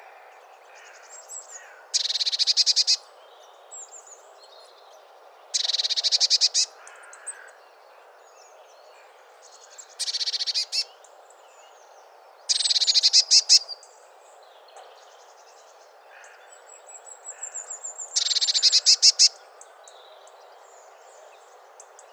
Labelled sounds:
Eurasian Blue Tit (Cyanistes caeruleus)
- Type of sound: call
- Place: Les préjaudes (near Feuguerolles-Bully), Calvados, Normandy, France
- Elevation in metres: 40
- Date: 2024-02-02 10:21